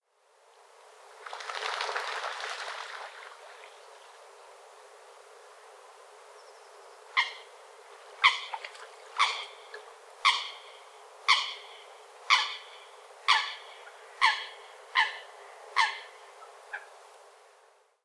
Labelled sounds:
Eurasian Coot (Fulica atra)
- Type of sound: call
- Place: Angelteich Ruesdorfer Moor, Heide, Schleswig-Holstein, Germany
- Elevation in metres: 0
- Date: 2013-03-31 11:35